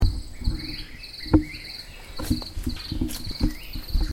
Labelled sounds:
Black-crested Bulbul (Rubigula flaviventris)
- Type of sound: song
- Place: Protection forest, second point count on forest interior, Laos university demostration forest, Vientiane Prefecture, Laos
- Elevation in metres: 360
- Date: 2018-11-08 07:30